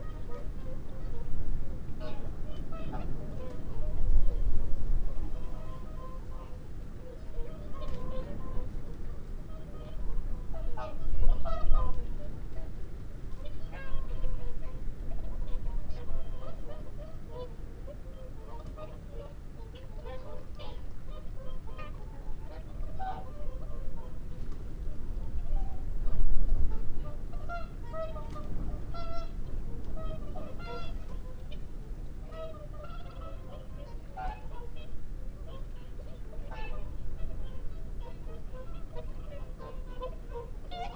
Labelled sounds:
Whooper Swan (Cygnus cygnus)